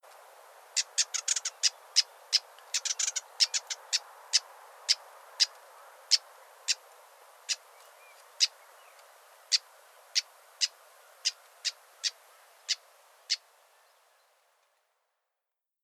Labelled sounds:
Marmora's Warbler (Curruca sarda)
- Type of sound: call
- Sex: male
- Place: Carloforte, Provincia di Carbonia-Iglesias, Sardegna, Italy
- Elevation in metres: 50
- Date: 2017-05-09 18:30
- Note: Mediterranean scrubland/garrigue vegetation on stony slope close to sea